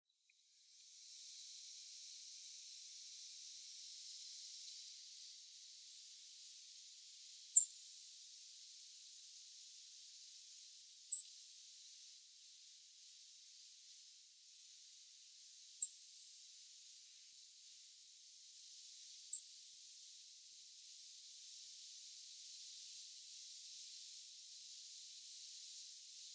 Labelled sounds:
Siberian Thrush (Geokichla sibirica)
- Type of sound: call
- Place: Tianma Mountain, Shanghai, China
- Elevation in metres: 0
- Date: 2020-09-25 13:00